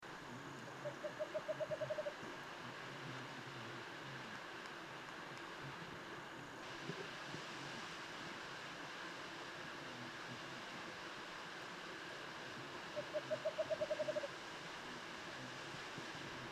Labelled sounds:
Western Screech Owl (Megascops kennicottii)
- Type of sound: song
- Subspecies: bendirei
- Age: adult
- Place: Mike's Sky Rancho, Sierra San Pedro Martir, Baja California, Mexico
- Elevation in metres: 1200
- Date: 2021-05-17 20:32
- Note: two songs near noisy stream; Grinnell notes birds from SSPM not typical of quercinus, now bendirei, these geographically the best fit for this location, but not far from either cardonensis or yumanensis